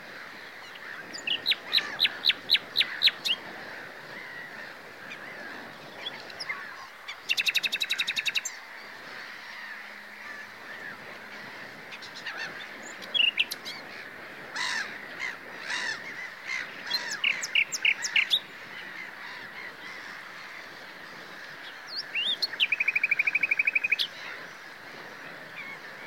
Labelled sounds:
Common Nightingale (Luscinia megarhynchos)
- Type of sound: song